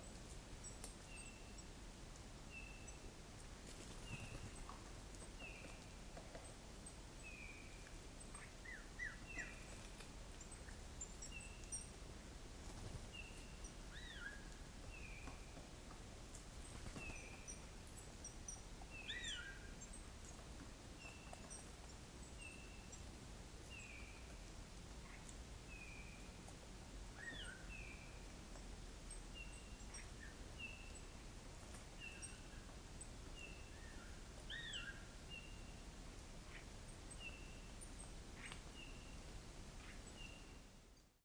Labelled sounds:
Siberian Jay (Perisoreus infaustus)